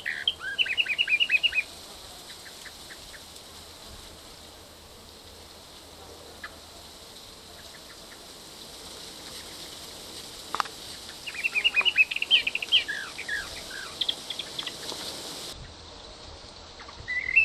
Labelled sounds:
Eastern Orphean Warbler (Curruca crassirostris)
- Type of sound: song